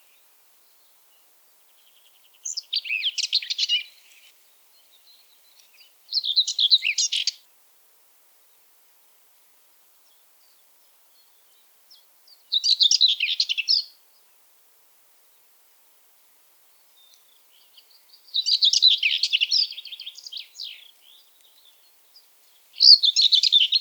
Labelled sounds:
Common Whitethroat (Curruca communis)
- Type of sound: song